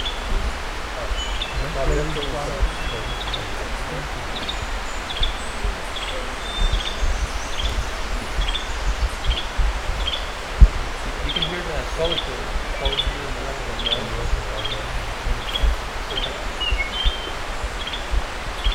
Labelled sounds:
Long-tailed Silky-flycatcher (Ptiliogonys caudatus)
- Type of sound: call